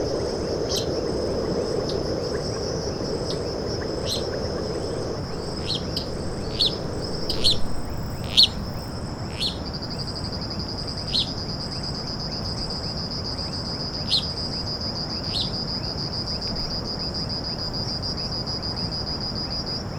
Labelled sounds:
Ladder-tailed Nightjar (Hydropsalis climacocerca)
- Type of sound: song
- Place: Falls of the Madiera, Pando/Beni, BO, Bolivia
- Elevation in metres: 150
- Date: 2005-10-26 18:55
- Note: track T259. Habitat: Island. Weather: Clear dusk. Perch height: 3 to 10m. Distance to observer: 11 to 20m. Id-ed by: Sight. Sex of main vocalizer: Male. Number vocalizing: 1